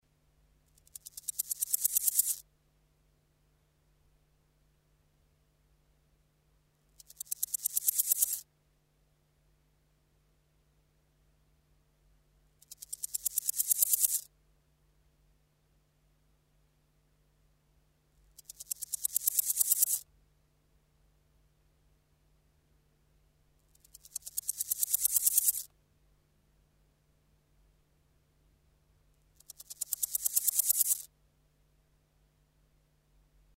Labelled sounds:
Calabrian Gold Grasshopper (Chrysochraon bey-bienkoi)
- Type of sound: song
- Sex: male
- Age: adult
- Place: Cotronei, Provincia di Crotone, Calabria, Italy
- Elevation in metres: 1300
- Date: 2010-07-02 15:30